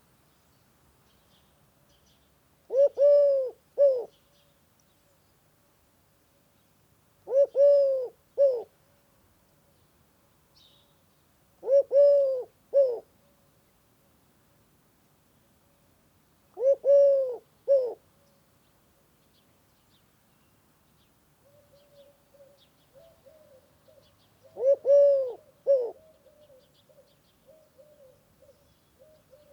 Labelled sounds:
Eurasian Collared Dove (Streptopelia decaocto)
- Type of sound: song